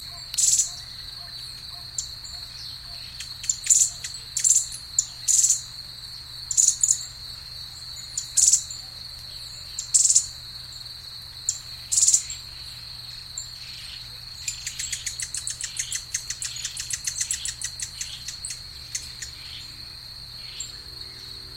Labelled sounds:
Olive Spinetail (Cranioleuca obsoleta)
- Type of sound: call, song
- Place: Urussanga, Santa Catarina, Brazil
- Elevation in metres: 160
- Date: 2015-05-17 07:30